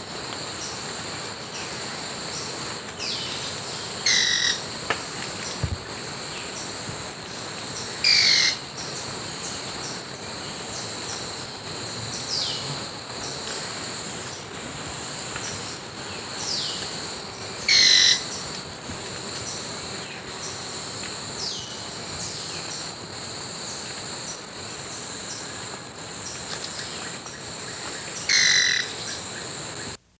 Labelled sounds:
Double-banded Pygmy Tyrant (Lophotriccus vitiosus)
- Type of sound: call